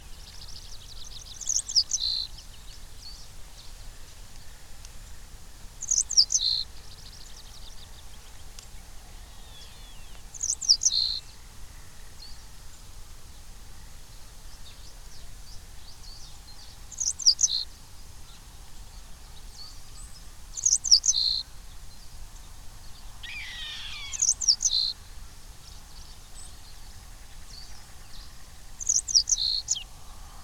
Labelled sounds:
Hellmayr's Pipit (Anthus hellmayri)
- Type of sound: song
- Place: Aparados da Serra, Rio Grande do Sul, Brazil
- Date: 2005-08-04 07:30
- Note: ID certainty 90%. (Archiv. tape 380 side A track 14 seq. B)